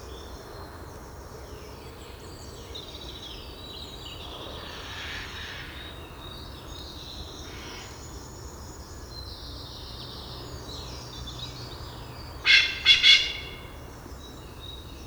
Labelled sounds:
Lady Amherst's Pheasant (Chrysolophus amherstiae)
- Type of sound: call